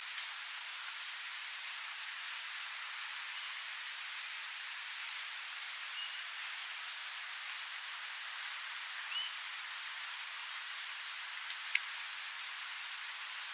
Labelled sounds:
Swainson's Thrush (Catharus ustulatus)
- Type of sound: flight call
- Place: Peterborough, Peterborough County, Ontario, Canada
- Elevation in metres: 220
- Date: 2014-09-19 22:15
- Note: Pretty sure this is a Swainson's Thrush. First attempt at recording. Used an I phone. Bird was heard wellish overhead at night but quality of recording is poor. I heard other birds but this is the best recording. Hopefully recordings will improve with time and perhaps an actual recorder